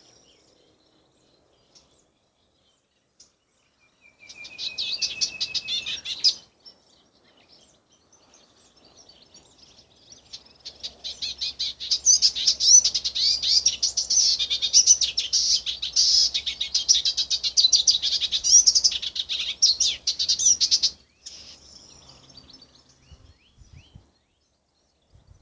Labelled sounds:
Western Olivaceous Warbler (Iduna opaca)
- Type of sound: song